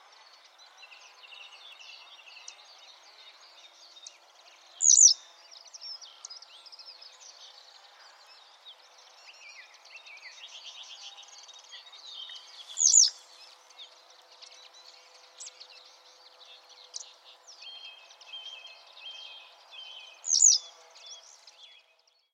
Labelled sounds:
Western Yellow Wagtail (Motacilla flava)
- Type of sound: call